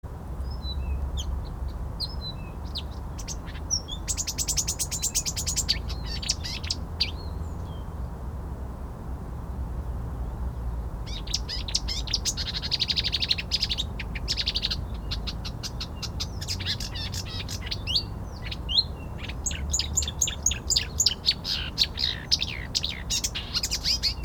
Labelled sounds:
Marsh Warbler (Acrocephalus palustris)
- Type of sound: song
- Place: Cheboksary, gorod Cheboksary, Республика Чувашская - Чувашия, Russian Federation
- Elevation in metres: 190
- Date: 2018-06-02 07:00